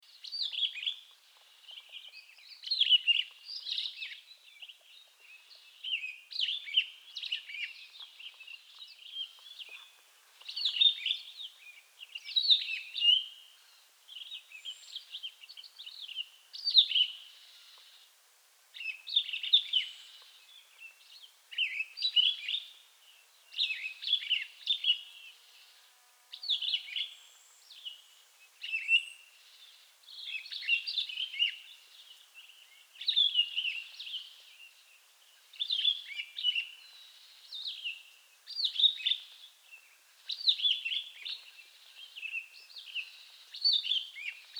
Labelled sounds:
Townsend's Solitaire (Myadestes townsendi)
- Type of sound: song
- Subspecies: townsendi
- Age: adult
- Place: Silver Creek, Cave Creek Canyon, Cochise County, Arizona, United States
- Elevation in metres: 1500
- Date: 2022-10-14 07:34
- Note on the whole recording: one from a semi-exposed perch on top of a 15 m oak tree; toward the end a chase that became 2-3 bird chases around and about; that last, loud series of vocalizations was in flight after 2:03 (good), but most of the chases are silent; a concentration of solitaires around junipers, migrating or wintering birds